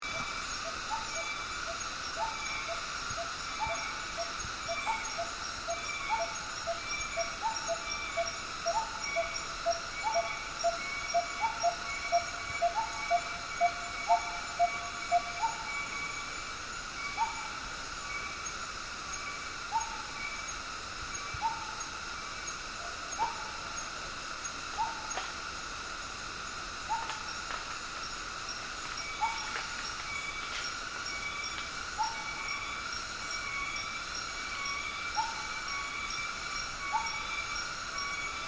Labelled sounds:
Coppersmith Barbet (Psilopogon haemacephalus)
- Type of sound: song
- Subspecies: mindanensis
- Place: Mindanao; Zamboanga, Pasonanca Watershed Reserve, Cabonegro, Philippines
- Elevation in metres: 660
- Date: 2009-12-09
- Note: Previously published on AVoCet as AV10943. Certainty: 100%. ID determined by: not specifically indicated; recordist normally sees birds recorded and indicates if any question. GPS: estimate from Google Earth